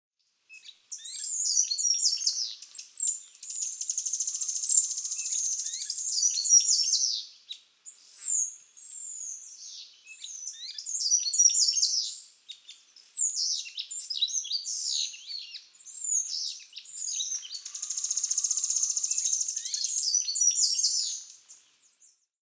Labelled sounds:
Mountain Wren (Troglodytes solstitialis)
- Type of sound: song
- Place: Calilegua NP, Jujuy, Argentina
- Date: 2013-10-20 09:00